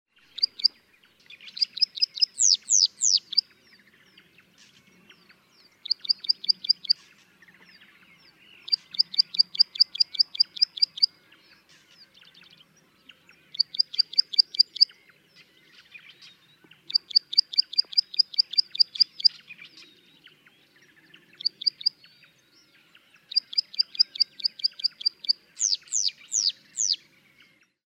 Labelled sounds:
Red-fronted Prinia (Prinia rufifrons)
- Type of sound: song
- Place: Same - Kisiwani road, Kilimanjaro, Tanzania
- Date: 2019-11-01 08:00